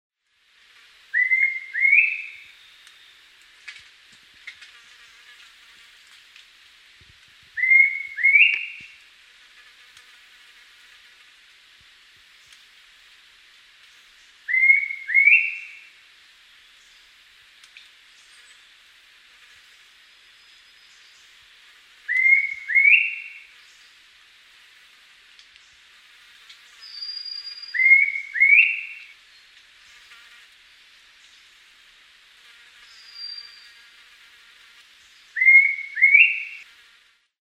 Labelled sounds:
Santa Marta Antpitta (Grallaria bangsi)
- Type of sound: song
- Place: Santa Marta Lorenzo road, Magdalena, Colombia
- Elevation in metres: 500
- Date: 1994-01-03 10:00
- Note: ID certainty 100%. (Archiv. tape 24 side B track 22 seq. A)